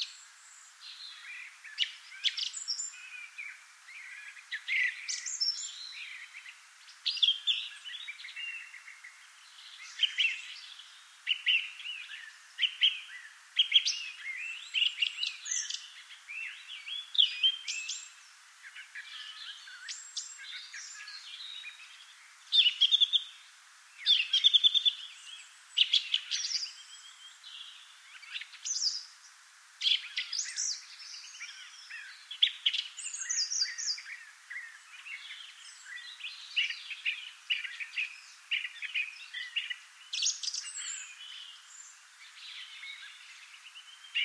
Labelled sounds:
Song Thrush (Turdus philomelos)
- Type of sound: song